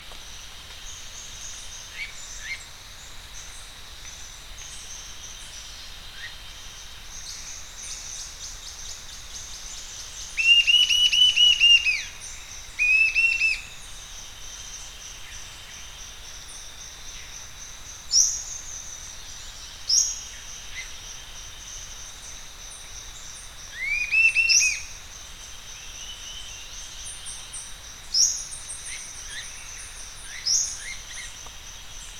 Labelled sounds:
Sibilant Sirystes (Sirystes sibilator)